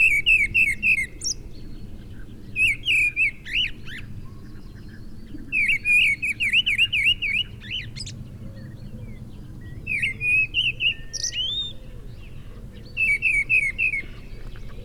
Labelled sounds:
Mistle Thrush (Turdus viscivorus)
- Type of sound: song
- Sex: male
- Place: Ryedale District (near West Lutton), North Yorkshire, England, United Kingdom
- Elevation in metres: 100
- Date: 2012-03-30 08:07
- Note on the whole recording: Mistle thrush soundscape ... not filtered ... parabolic ... background noise from jet and traffic ... some nice ..? repeat phrases